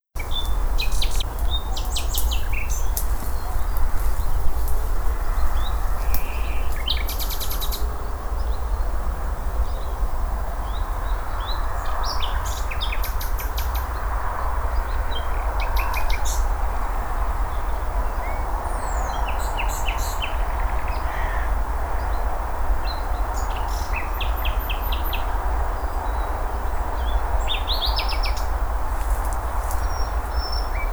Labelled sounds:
Common Nightingale (Luscinia megarhynchos)
- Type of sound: song
- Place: London Borough of Redbridge (near London), Greater London, England, United Kingdom
- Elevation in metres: 10
- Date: 2017-04-22 11:30
- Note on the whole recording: Bird singing from copse of birch and hawthorn